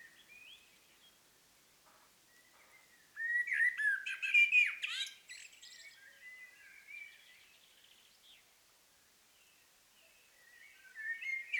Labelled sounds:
Common Blackbird (Turdus merula)
- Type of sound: song